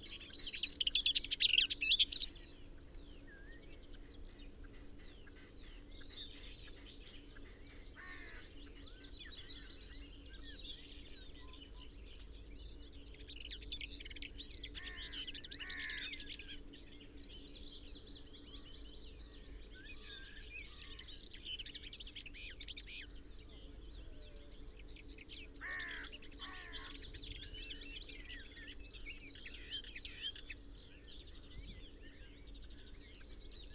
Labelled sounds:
Lesser Whitethroat (Curruca curruca)
- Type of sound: song